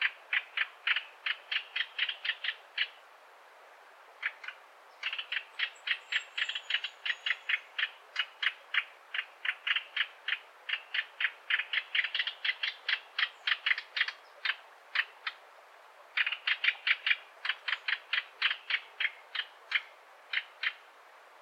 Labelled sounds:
Plain-tailed Wren (Pheugopedius euophrys)
- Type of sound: call